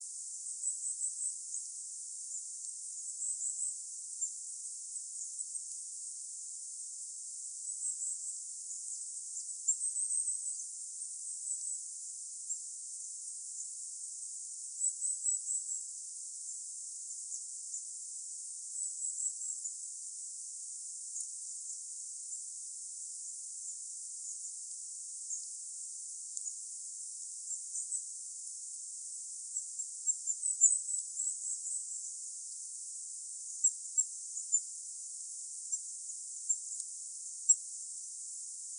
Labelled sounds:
Eurasian Treecreeper (Certhia familiaris)
- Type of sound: call
- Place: Siebentischwald, Augsburg, Bavarian Swabia, Bavaria, Germany
- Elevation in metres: 500
- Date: 2014-11-30 09:00